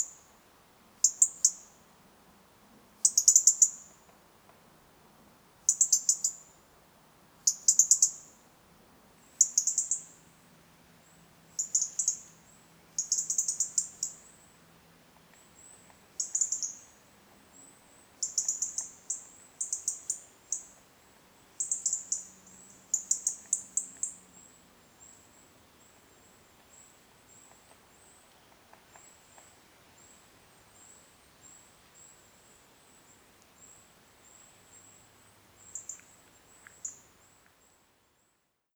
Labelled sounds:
European Robin (Erithacus rubecula)
- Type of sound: alarm call